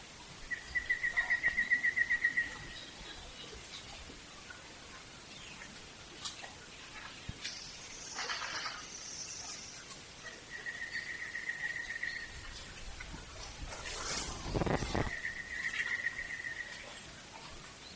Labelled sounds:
Golden Babbler (Cyanoderma chrysaeum)
- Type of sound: song
- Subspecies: frigidum
- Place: Mount Kerinci, West Sumatra, Sumatra, Indonesia
- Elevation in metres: 2100
- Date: 2015-02-25 10:00